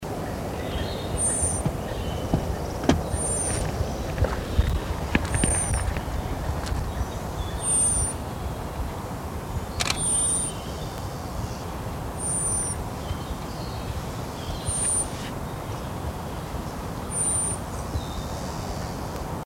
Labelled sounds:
Chestnut-bellied Thrush (Turdus fulviventris)
- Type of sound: alarm
- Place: Sucumbíos: La Sofia road, Ecuador
- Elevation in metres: 2400
- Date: 2012-03-27 18:30